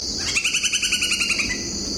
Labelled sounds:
Hook-billed Kite (Chondrohierax uncinatus)
- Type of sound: call
- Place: Orellana, Ecuador
- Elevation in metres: 280
- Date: 2014-12-05 07:30
- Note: In Gynerium cane and Cecropia forest next to the Coca river